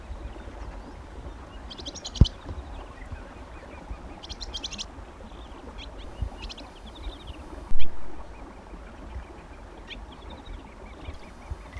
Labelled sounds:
White-throated Swallow (Hirundo albigularis)
- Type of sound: call
- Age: adult
- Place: Berg river bridge, Jagersfontein, Free State, South Africa
- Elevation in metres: 1400
- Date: 2023-09-04 08:00